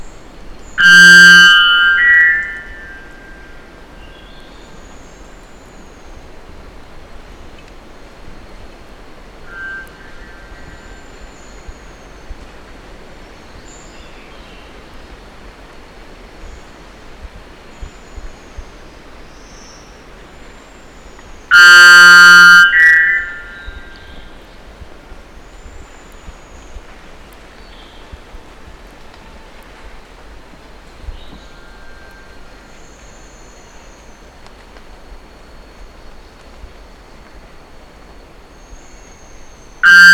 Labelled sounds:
White Bellbird (Procnias albus)
- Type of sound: song
- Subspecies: albus
- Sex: male
- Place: Caracaraí, Roraima, Brazil
- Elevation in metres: 700
- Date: 2016-02-03 07:30